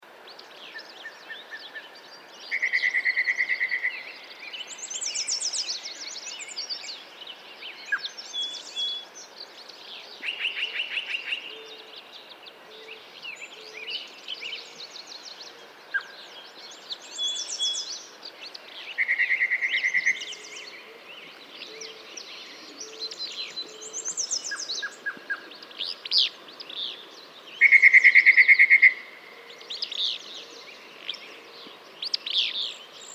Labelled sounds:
Yellow-breasted Chat (Icteria virens)
- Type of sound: song
- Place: s. Mink Creek Road, Bannock County, Idaho, United States
- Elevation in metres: 1500
- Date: 2015-06-08 07:29